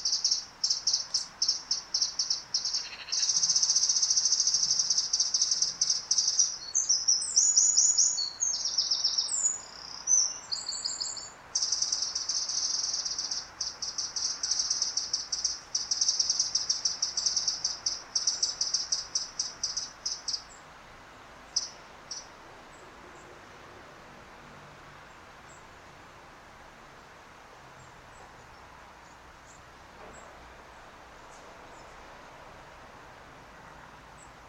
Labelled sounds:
Eurasian Wren (Troglodytes troglodytes)